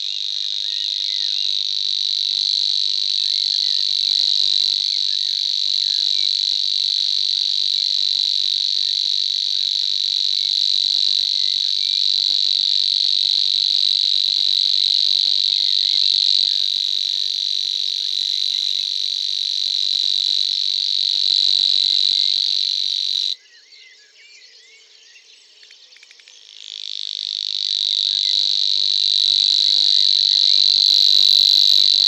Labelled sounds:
Savi's Warbler (Locustella luscinioides)